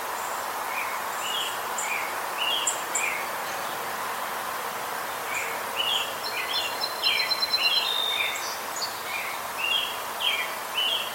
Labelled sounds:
Song Sparrow (Melospiza melodia)
- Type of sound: song